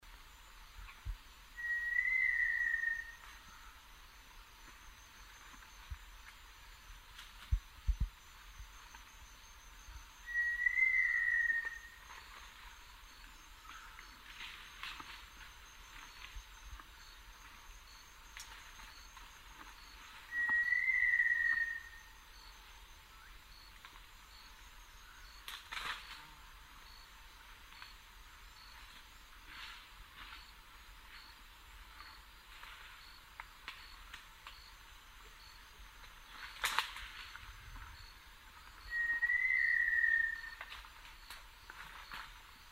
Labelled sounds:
Little Tinamou (Crypturellus soui)
- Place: Pozo del Pato-Parque Nacional Cerros de Amotape-Tumbes, Peru
- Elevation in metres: 650